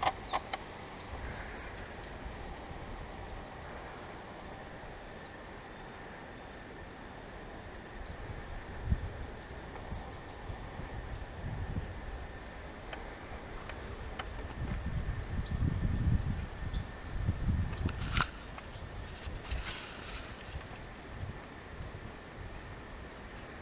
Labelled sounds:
Scarlet-collared Flowerpecker (Dicaeum retrocinctum)
- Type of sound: song